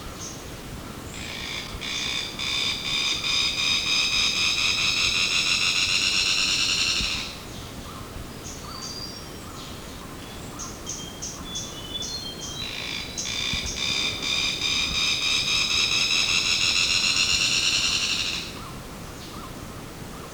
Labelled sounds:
Fire-tufted Barbet (Psilopogon pyrolophus)
- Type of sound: song
- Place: Peninsular Malaysia (near Tanah Rata), Pahang, Malaysia
- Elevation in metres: 1700
- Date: 1983-01-18 10:30